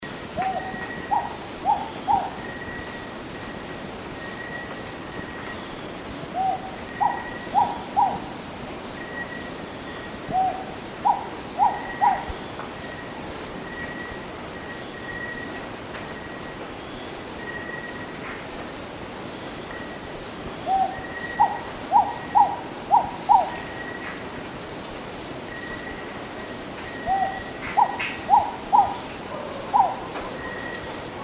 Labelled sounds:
Luzon Hawk-Owl (Ninox philippensis)
- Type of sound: song
- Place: Luzon; Laguna Province; Mt. Makiling Forest Reserve, Philippines
- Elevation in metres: 140
- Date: 1985-04-11 23:30
- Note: Two birds up in trees